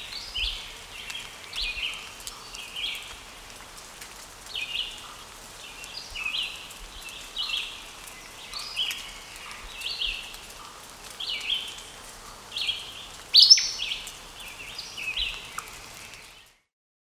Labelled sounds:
Acadian Flycatcher (Empidonax virescens)
- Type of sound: song